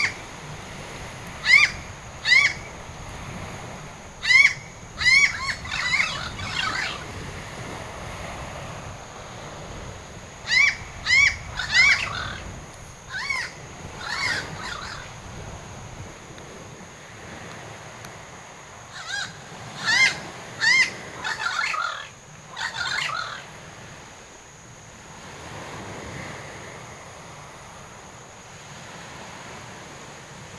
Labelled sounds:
Cuban Crow (Corvus nasicus)
- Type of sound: call